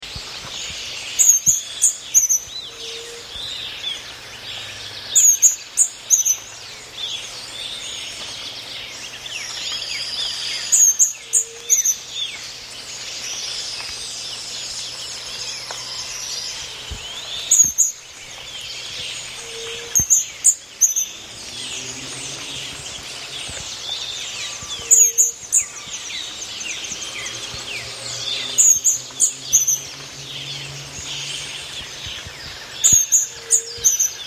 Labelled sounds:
Rufous-tailed Hummingbird (Amazilia tzacatl)
- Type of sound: dawn song
- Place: El Valle, Cocle Province, Panama
- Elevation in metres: 600
- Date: 2007-06-05 5:30